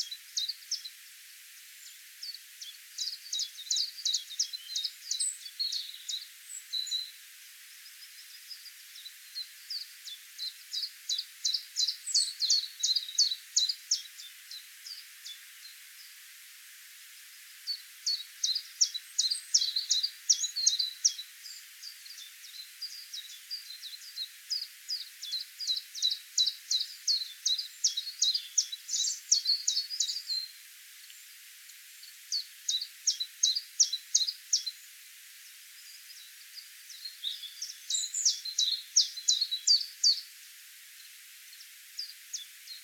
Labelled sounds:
Common Chiffchaff (Phylloscopus collybita)
- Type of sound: song